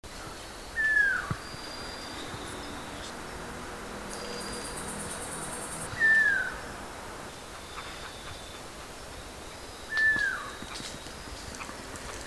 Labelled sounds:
Hodgson's Frogmouth (Batrachostomus hodgsoni)
- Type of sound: call
- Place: KM21, Doi Angkhang, Chiang Mai, Thailand
- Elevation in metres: 1800
- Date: 2014-03-01 18:40